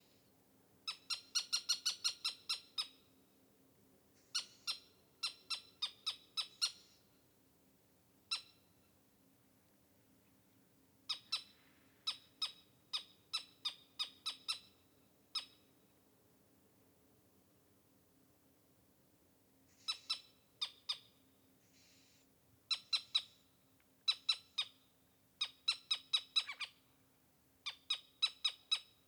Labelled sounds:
Little Owl (Athene noctua)
- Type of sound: alarm call
- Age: adult, nestling
- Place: Great Britain (near Hessay), York, England, United Kingdom
- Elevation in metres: 20
- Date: 2020-06-24 02:00
- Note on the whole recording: alarm by nest ?to cattle, young hiss in background. 200Hz HPF